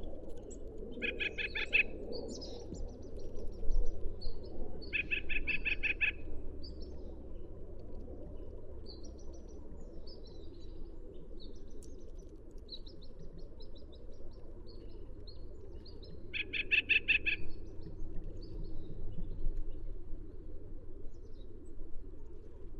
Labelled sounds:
White-breasted Nuthatch (Sitta carolinensis)
- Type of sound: call